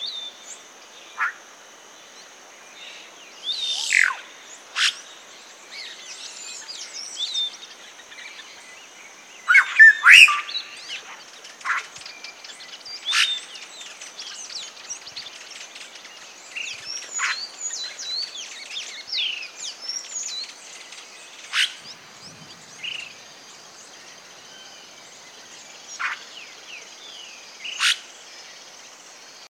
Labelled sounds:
Red-rumped Cacique (Cacicus haemorrhous)
- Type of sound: song